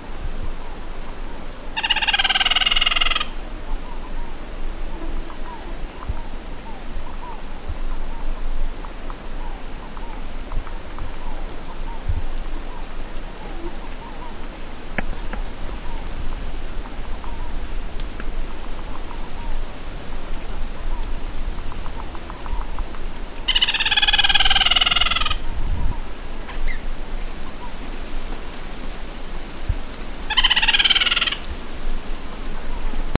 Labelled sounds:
Suiriri Flycatcher (Suiriri suiriri)
- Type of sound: chamado
- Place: Área 2 - Consultoria Terracal, Guadalupe-PI, Piauí, Brazil
- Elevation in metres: 155
- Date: 2015-03-12 15:10
- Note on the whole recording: remarks:2 indivíduos visualizados e fotografia; habitat:Cerrado/Caatinga; recorder:Sony PCM-M10; microphone:Sennheiser ME-066; volume setting:5.; weather:Ensolarado